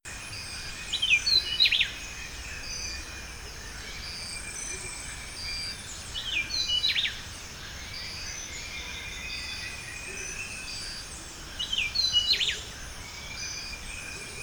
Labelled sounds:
Rufous-breasted Wren (Pheugopedius rutilus)
- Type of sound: song
- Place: El Valle de Antón, Coclé Province, Panama
- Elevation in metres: 600
- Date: 2017-05-19 05:56
- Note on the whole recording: Background sounds also include frogs and insects